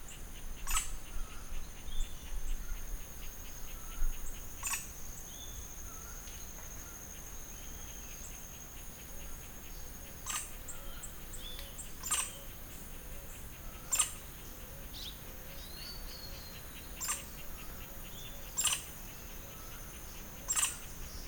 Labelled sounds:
Crimson-crested Woodpecker (Campephilus melanoleucos)
- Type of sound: song